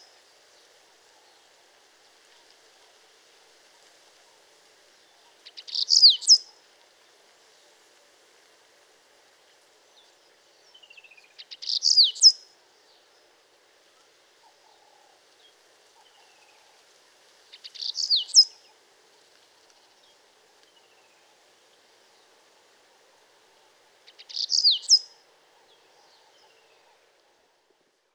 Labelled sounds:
Cinnamon-breasted Bunting (Emberiza tahapisi)
- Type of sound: song